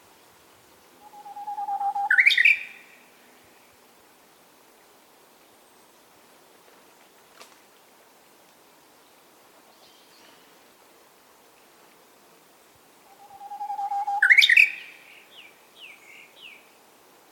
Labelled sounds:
Manchurian Bush Warbler (Horornis canturians)
- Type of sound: song
- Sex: male
- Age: adult
- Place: Gangneung, Gangwon-do, South Korea
- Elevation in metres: 260
- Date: 2021-05-27 06:00